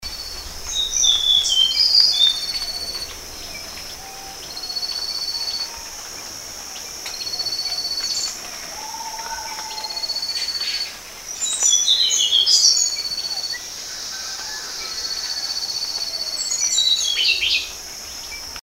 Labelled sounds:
Pale-chinned Blue Flycatcher (Cyornis poliogenys)
- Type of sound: song
- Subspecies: poliogenys
- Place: Tea plantation, Golaghat, Assam, India
- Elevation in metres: 80
- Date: 2012-11-25 14:30